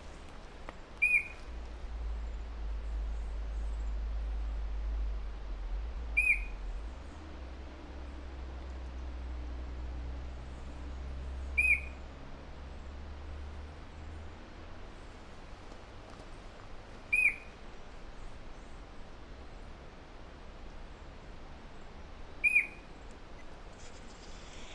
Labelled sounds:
Oxapampa Antpitta (Grallaria centralis)
- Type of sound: call